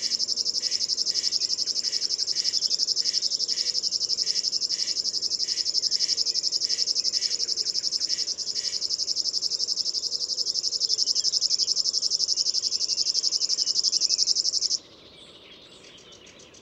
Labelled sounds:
River Warbler (Locustella fluviatilis)
- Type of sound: song